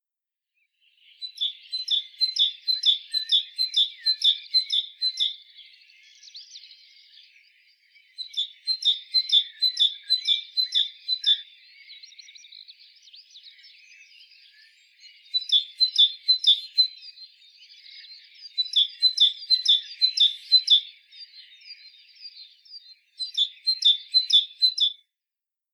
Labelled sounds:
Great Tit (Parus major)
- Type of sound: song
- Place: Neuve-Église, Bas-Rhin, Alsace, France
- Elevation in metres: 320
- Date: 2015-04-09 06:29